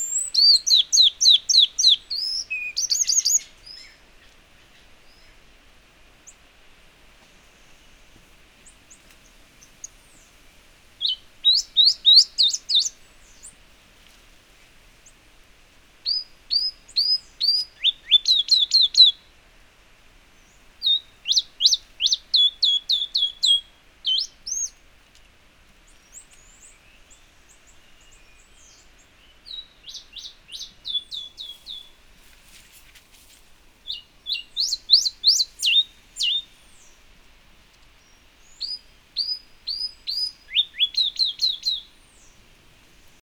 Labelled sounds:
White-rimmed Brushfinch (Atlapetes leucopis)